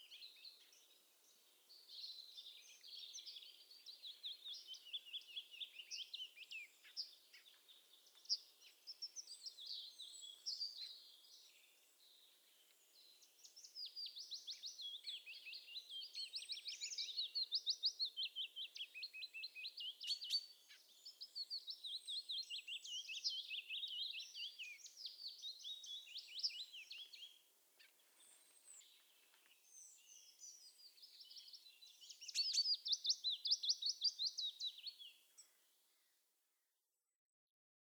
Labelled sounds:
Willow Warbler (Phylloscopus trochilus)
- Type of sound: song